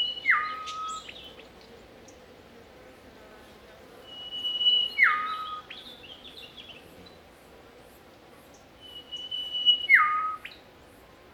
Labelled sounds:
Olive Whistler (Pachycephala olivacea)
- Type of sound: song